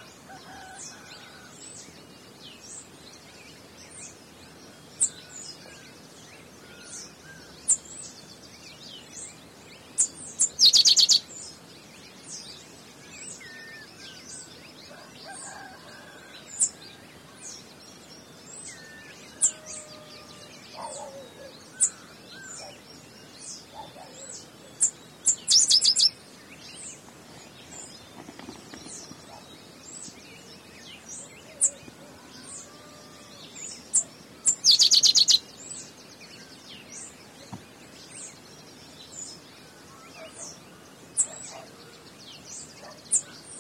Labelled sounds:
Pale-headed Brushfinch (Atlapetes pallidiceps)
- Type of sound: subsong